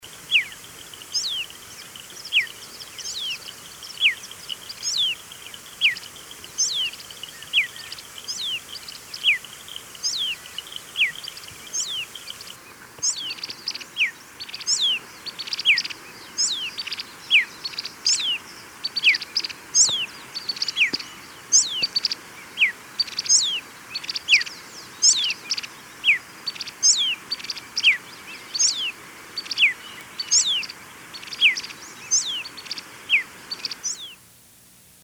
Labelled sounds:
Black-chested Mountain Tanager (Cnemathraupis eximia)
- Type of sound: dawn song
- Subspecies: cyanocalyptra
- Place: Morona-Santiago: Páramo de Matanga, Ecuador
- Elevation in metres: 3100
- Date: 1992-11-15 05:35